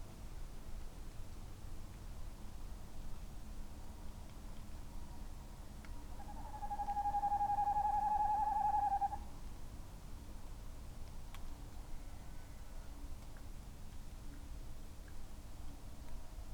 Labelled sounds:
Tawny Owl (Strix aluco)